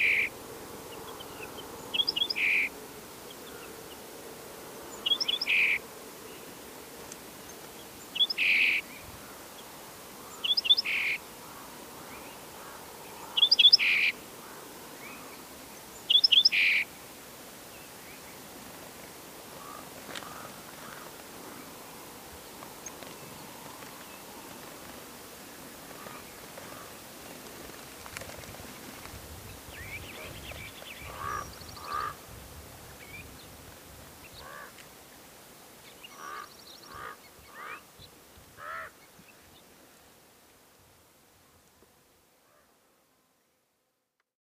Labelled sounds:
Black-throated Sparrow (Amphispiza bilineata)
- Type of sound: song